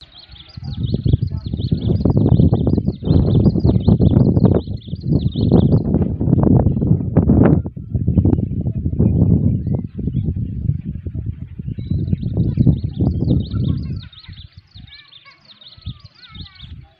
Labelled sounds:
Red-faced Crombec (Sylvietta whytii)
- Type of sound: song
- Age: adult
- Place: Mandegee farm, oloitoktok, Kenya
- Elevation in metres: 1500
- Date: 2020-09-12 13:57
- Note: bird gleaning for insects on a small thorny tree near a fence